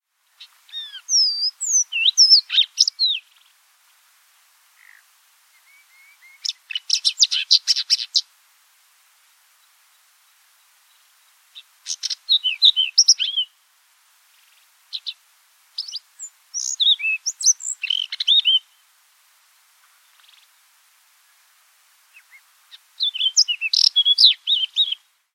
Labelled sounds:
Sabota Lark (Calendulauda sabota)
- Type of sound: song
- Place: Carlisle Bridge, Grahamstown, Western District, Eastern Cape, South Africa
- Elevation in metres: 460
- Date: 2018-12-05 06:38
- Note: Calling from a fence post